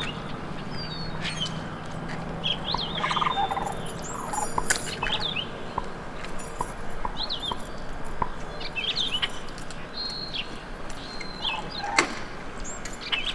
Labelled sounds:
Purple Finch (Haemorhous purpureus)
- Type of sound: call